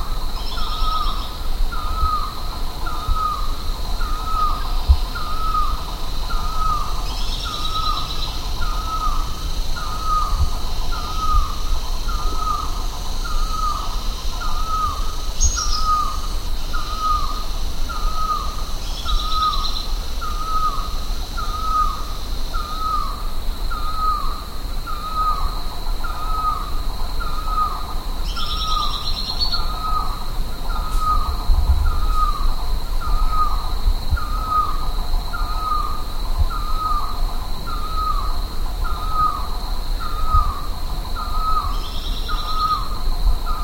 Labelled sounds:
Great Barbet (Psilopogon virens)
- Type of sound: song